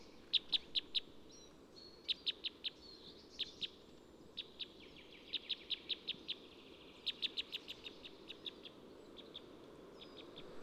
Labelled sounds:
Red Crossbill (Loxia curvirostra)
- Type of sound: flight call
- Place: Werdauer Forst, Sachsen, Germany
- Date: 2014-03-18
- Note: type D